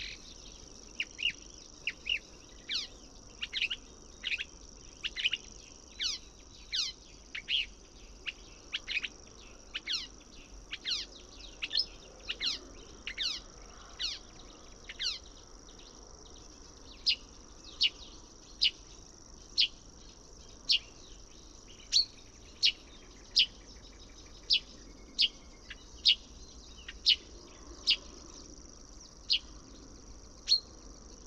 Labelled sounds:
Marsh Warbler (Acrocephalus palustris)